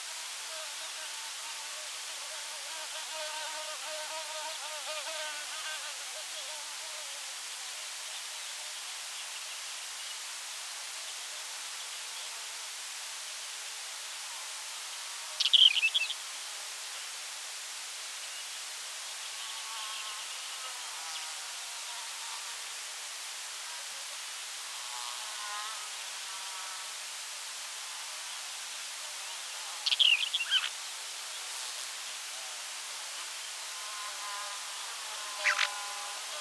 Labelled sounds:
Western Black-eared Wheatear (Oenanthe hispanica)